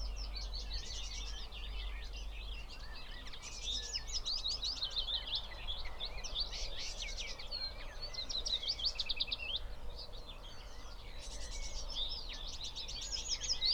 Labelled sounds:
Willow Warbler (Phylloscopus trochilus)
- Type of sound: song